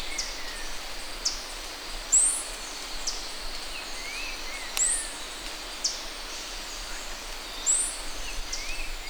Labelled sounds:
Paradise Tanager (Tangara chilensis)
- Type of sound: song
- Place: Wild Sumaco Lodge, Cantón Archidona, Napo, Ecuador
- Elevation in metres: 1500
- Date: 2024-03-08 06:38